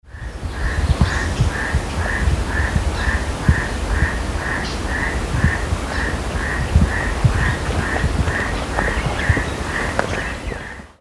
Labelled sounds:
Forbes's Forest Rail (Rallicula forbesi)
- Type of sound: song
- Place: 7 corners, near Tari Gap, Southern Highlands, Papua New Guinea
- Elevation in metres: 2680
- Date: 2006-12-25 07:55
- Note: Natural. Seen well and identified to R. rubra. However, Iain Woxvold and David Bishop inform me that it is R. forbesi. Tape ref. B 170-173